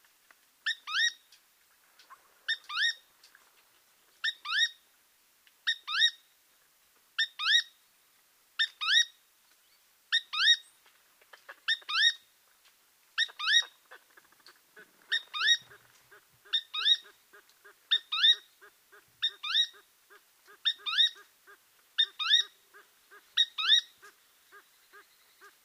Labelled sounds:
Rufous Spinetail (Synallaxis unirufa)
- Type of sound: song